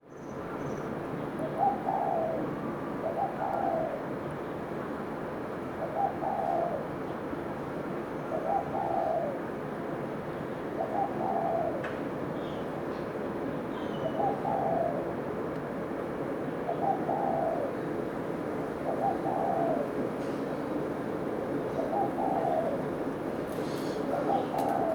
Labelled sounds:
Spotted Dove (Spilopelia chinensis)
- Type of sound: song
- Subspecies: chinensis
- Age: adult
- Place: Taiwan (near Jiji), Nantou County, Taiwan Province, Taiwan
- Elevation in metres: 260
- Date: 2021-01-21 11:33